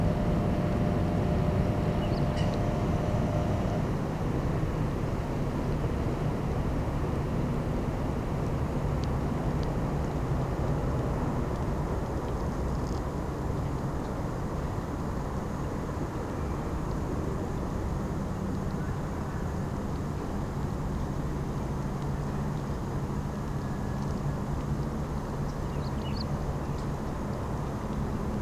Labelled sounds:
Woodlark (Lullula arborea)
- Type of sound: nocturnal flight call
- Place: Mouroux, Seine-et-Marne, Île-de-France, France
- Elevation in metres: 140
- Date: 2024-03-01 06:00